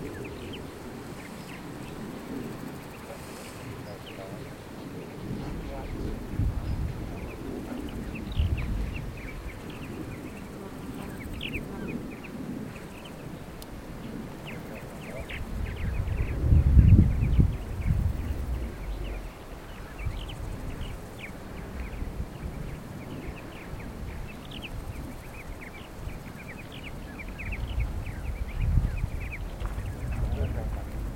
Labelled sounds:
Purple Martin (Progne subis)
- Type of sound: song